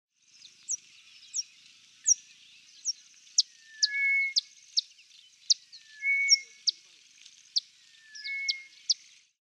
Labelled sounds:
Marico Sunbird (Cinnyris mariquensis)
- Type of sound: call
- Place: River wetland east of Mbala, Northern province, Zambia
- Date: 2016-09-16 09:00